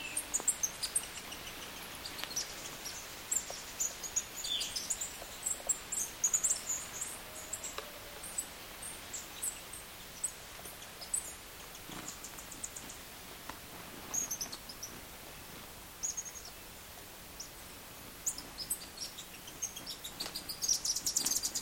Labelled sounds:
Buff-tailed Coronet (Boissonneaua flavescens)
- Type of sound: call